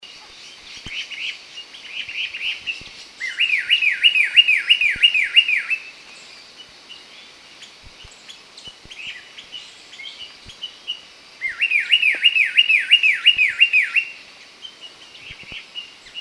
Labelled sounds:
Himalayan Cutia (Cutia nipalensis)
- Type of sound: Call
- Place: Bukit Fraser, border of Pahang and Selangor, Malaysia
- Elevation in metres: 1150
- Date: 2008-06-07